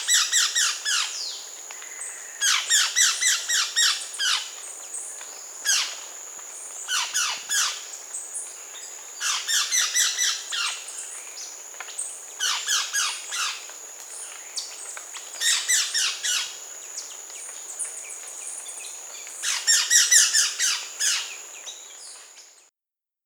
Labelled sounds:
Olive Tanager (Chlorothraupis frenata)
- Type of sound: call